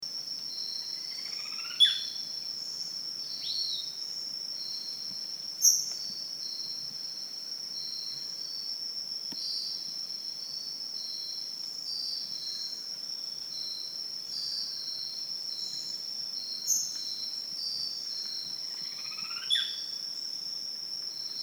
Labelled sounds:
Greyish Mourner (Rhytipterna simplex)
- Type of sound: song
- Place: Santa Cruz Cabrália, Bahia, Brazil
- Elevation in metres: 130
- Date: 2013-05-11 06:30
- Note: FNJV 30101 - Casa da Floresta